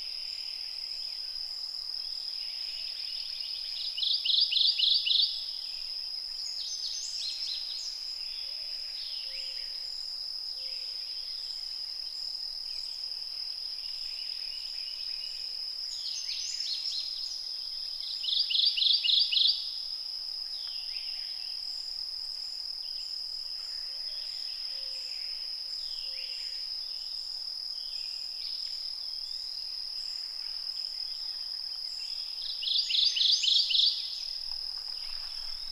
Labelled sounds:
Kentucky Warbler (Geothlypis formosa)
- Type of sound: song